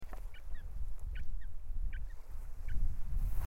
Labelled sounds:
Silvery Grebe (Podiceps occipitalis)
- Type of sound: call
- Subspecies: juninensis
- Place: Laguna Mica, Hacienda Antisana, Border of Pichincha & Napo provinces, Ecuador
- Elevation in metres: 3900
- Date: 2009-11-06 13:10